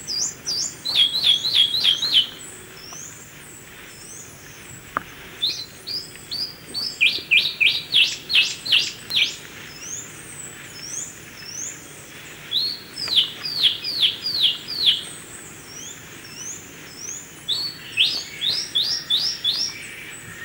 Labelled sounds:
White-rimmed Brushfinch (Atlapetes leucopis)
- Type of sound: song